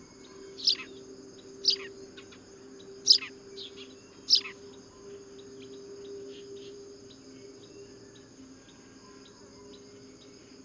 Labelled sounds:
Eurasian Tree Sparrow (Passer montanus)
- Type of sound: call
- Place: Jiji Township, Taiwan
- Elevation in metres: 260
- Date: 2020-09-29 08:00